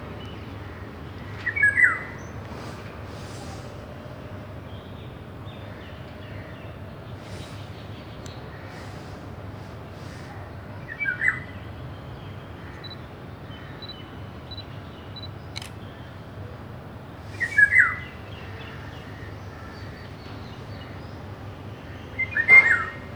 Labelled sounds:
Indian Golden Oriole (Oriolus kundoo)
- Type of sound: call
- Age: adult
- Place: Indian Institute of Technology Bombay, Mumbai Suburban, Maharashtra, India
- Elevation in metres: 9
- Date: 2019-12-15 10:00